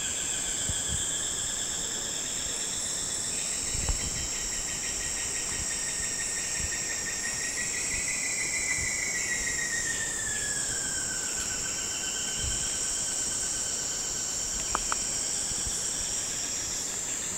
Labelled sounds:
Elegant Woodcreeper (Xiphorhynchus elegans)
- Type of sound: song